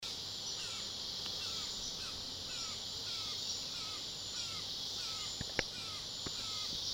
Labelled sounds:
Grey Catbird (Dumetella carolinensis)
- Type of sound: call
- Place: Río Santiago Nature Resort, Masica, Atlántida, Honduras
- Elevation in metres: 160
- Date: 2015-10-21 08:00